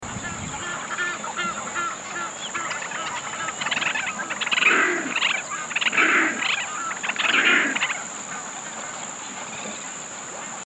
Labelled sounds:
Black Crake (Zapornia flavirostra)
- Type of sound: call
- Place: Lake Manyara National Park, road loop to lake, Babati, Arusha, Tanzania
- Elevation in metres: 950
- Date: 2017-11-01 07:17